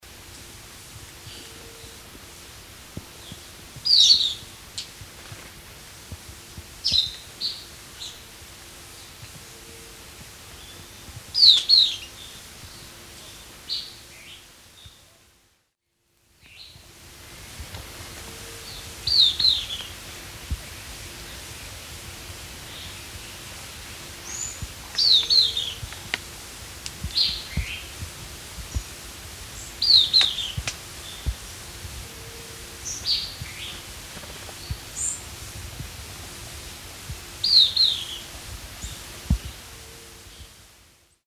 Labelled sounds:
Grey-breasted Flycatcher (Lathrotriccus griseipectus)
- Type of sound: song
- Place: El Oro: El Cubo, Arenillas Ecological Reserve, Ecuador
- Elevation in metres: 30
- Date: 2002-08-04 07:50